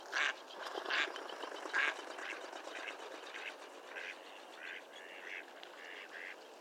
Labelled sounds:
Mexican Duck (Anas diazi)
- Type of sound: flight call
- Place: Parque Estatal Sierra Morelos, Toluca de Lerdo, Toluca, Estado de México, Mexico
- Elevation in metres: 2700
- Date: 2021-10-27 08:00